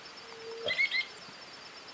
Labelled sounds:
Yellow-fronted Woodpecker (Melanerpes flavifrons)
- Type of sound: call
- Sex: female
- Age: adult
- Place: Itauçu, Fazenda Serrinha-Goiás, Brazil
- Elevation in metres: 850
- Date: 2022-07-07 9:36